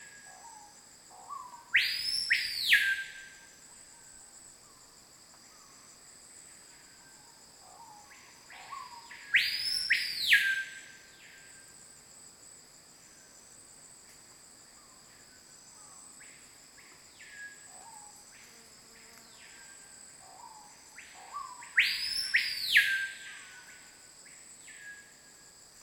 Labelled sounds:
Screaming Piha (Lipaugus vociferans)
- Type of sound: song
- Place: Saul, St Laurent Du Maroni, French Guiana
- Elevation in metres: 210
- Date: 2012-09-11 11:07